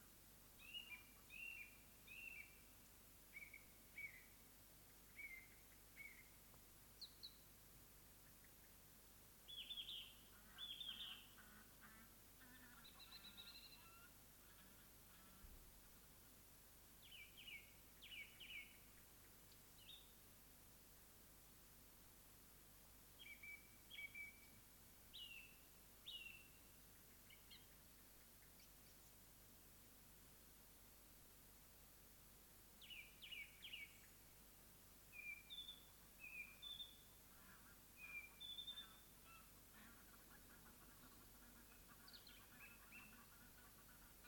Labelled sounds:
Song Thrush (Turdus philomelos)
- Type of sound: song